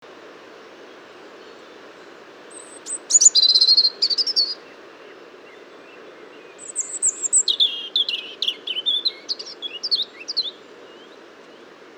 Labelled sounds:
European Robin (Erithacus rubecula)
- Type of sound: song
- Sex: male
- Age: adult
- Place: Argelès-sur-Mer, Pyrénées-Orientales, Occitanie, France
- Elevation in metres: 850
- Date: 2020-03-05 08:00